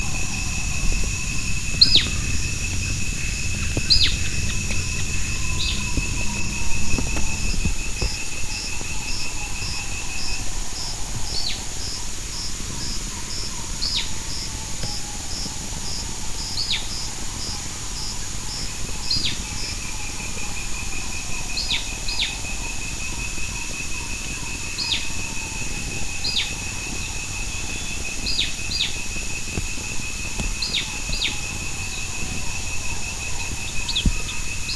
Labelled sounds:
Dot-winged Antwren (Microrhopias quixensis)
- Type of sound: song
- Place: CICRA, PE, Peru
- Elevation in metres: 350
- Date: 2007-10-04 05:30
- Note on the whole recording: track T1377. Habitat: Carrizo/Terra firme. Weather: humid, cloudy/smoky. Perch height: 3m. Distance to observer: 10m. Id-ed by: Sight. Sex of main vocalizer: M at first, F later on. Number vocalizing: 2